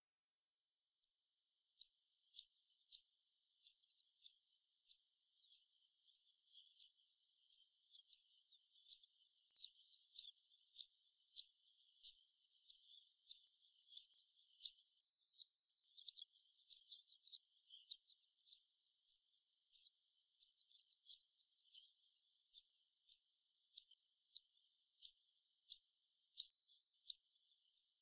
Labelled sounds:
Zitting Cisticola (Cisticola juncidis)
- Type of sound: song
- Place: Noirmoutier-en-l'Île, Vendée, Pays de la Loire, France
- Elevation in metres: 0
- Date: 2016-07-25 14:21